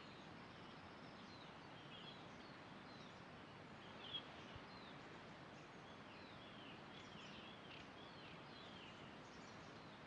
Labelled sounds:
White-throated Wren-Babbler (Napothera pasquieri)